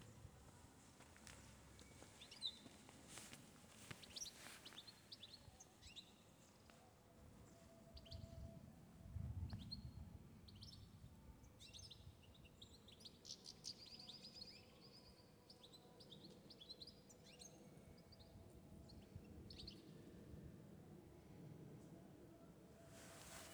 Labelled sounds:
European Goldfinch (Carduelis carduelis)
- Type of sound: song
- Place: Cossato, Provincia di Biella, Piemonte, Italy
- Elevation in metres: 260
- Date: 2023-02-25 16:35